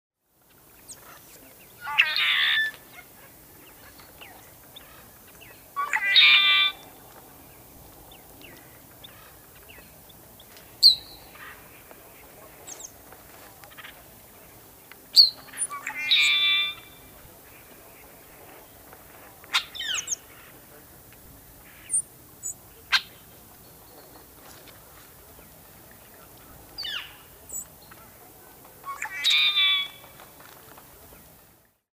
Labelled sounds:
Red-winged Blackbird (Agelaius phoeniceus)
- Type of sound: call, song
- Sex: male
- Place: Big Laguna Lake, Cleveland National Forest (near Mount Laguna), San Diego County, California, United States
- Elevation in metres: 1600
- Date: 2018-10-26 08:01